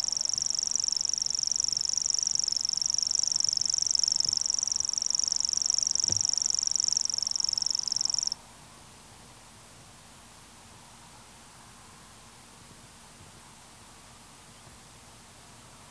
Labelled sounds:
Common Grasshopper Warbler (Locustella naevia)
- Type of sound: song